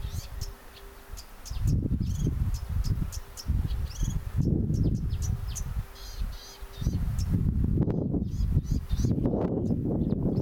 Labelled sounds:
Dusky Sunbird (Cinnyris fuscus)
- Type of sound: call